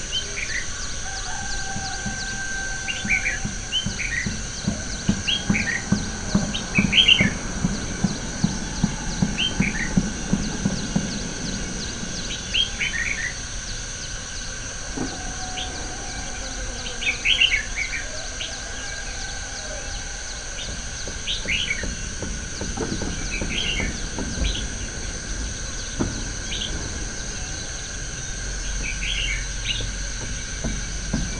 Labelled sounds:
Red-whiskered Bulbul (Pycnonotus jocosus)
- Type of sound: call